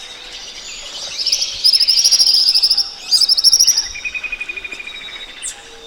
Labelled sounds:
Tropical Kingbird (Tyrannus melancholicus)
- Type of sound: call
- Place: Caracaraí, Roraima, Brazil
- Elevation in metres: 100
- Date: 2016-01-22 09:00